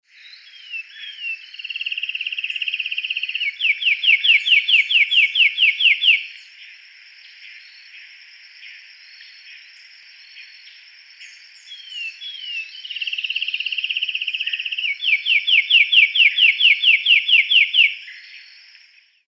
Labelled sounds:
Riverbank Warbler (Myiothlypis rivularis)
- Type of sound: song
- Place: Salerno, Arroyo Cambey, San Rafael, Paraguay
- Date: 2001-10-25